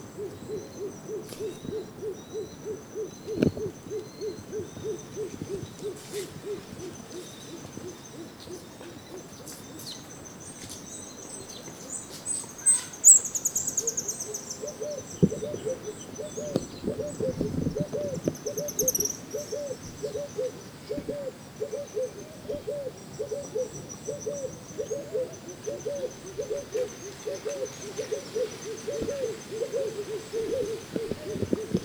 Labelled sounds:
Red-eyed Dove (Streptopelia semitorquata)
- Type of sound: song